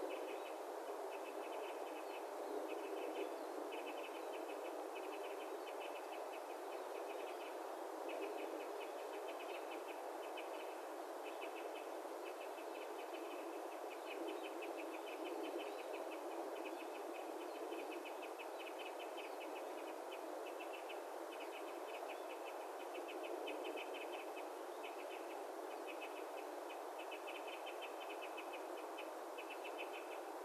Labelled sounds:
Red Crossbill (Loxia curvirostra)
- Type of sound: call